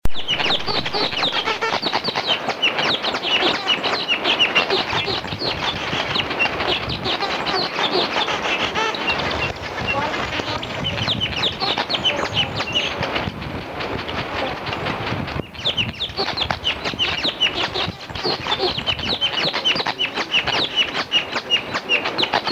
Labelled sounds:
Cape Weaver (Ploceus capensis)
- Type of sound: song
- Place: Blaauwberg Nature Reserve, Cape Town, Western Cape, South Africa
- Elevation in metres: 20
- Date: 2009-07-23
- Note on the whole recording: Colonia